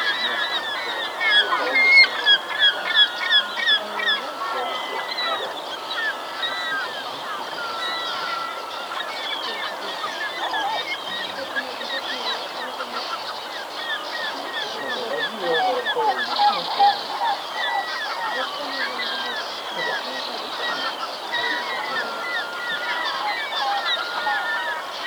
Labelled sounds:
Glaucous Gull (Larus hyperboreus)